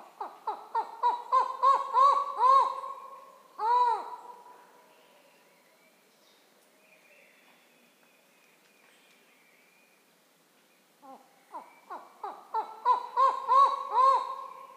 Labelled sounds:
Collared Forest Falcon (Micrastur semitorquatus)
- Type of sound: song